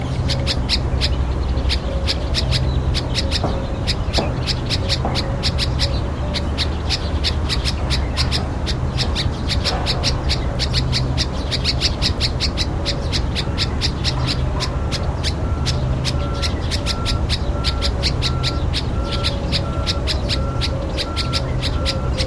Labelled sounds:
White-eared Bulbul (Pycnonotus leucotis)
- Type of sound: alarm call
- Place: Mushreef Palace Gardens, United Arab Emirates
- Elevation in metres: 10
- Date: 2014-06-23 07:00
- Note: One of two birds mobbing a cat